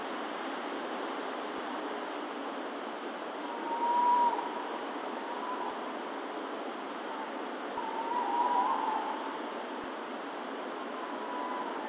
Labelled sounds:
Tawny Owl (Strix aluco)
- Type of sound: call